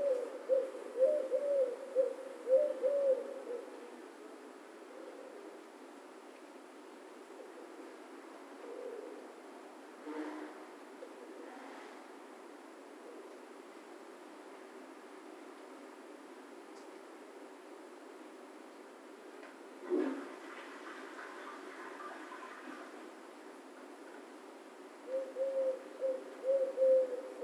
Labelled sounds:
Eurasian Collared Dove (Streptopelia decaocto)
- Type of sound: song